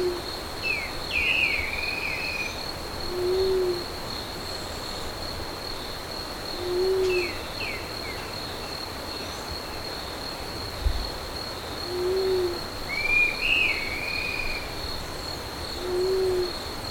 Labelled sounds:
Ruddy Quail-Dove (Geotrygon montana)